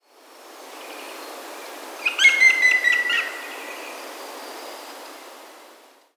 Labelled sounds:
Grey-headed Woodpecker (Picus canus)
- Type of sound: song
- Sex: male
- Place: Tychy, Tychy, śląskie, Poland
- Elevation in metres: 300
- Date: 2019-03-03 10:30
- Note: Deciduous forest, high pass filter 1000 Hz, ZOOM H1